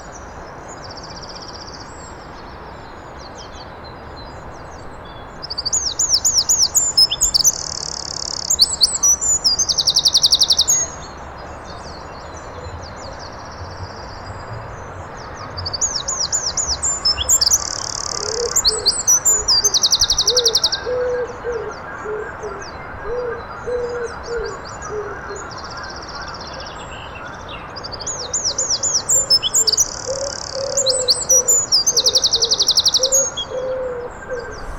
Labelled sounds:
Eurasian Wren (Troglodytes troglodytes)
- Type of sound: song